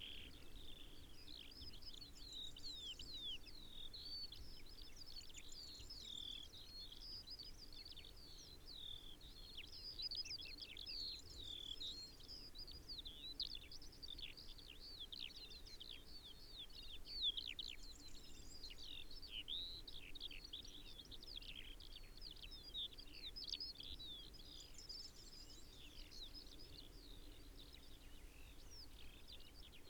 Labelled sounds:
Eurasian Skylark (Alauda arvensis)
- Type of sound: song